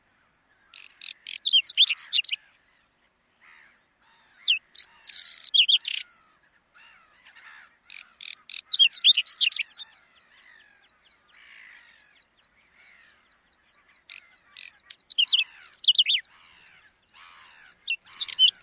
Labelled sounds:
Whinchat (Saxicola rubetra)